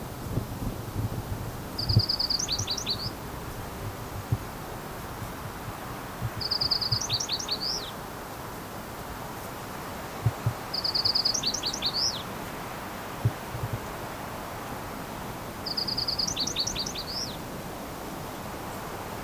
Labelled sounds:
Yellow-eyed Junco (Junco phaeonotus)
- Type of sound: song
- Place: Bear Canyon, Pima County, Arizona, United States
- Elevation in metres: 1800
- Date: 2020-04-06 09:16